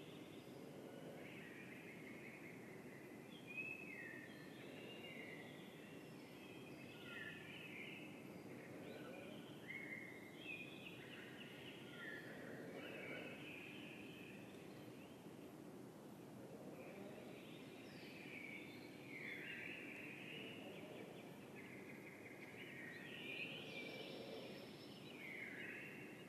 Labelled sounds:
Chinese Blackbird (Turdus mandarinus)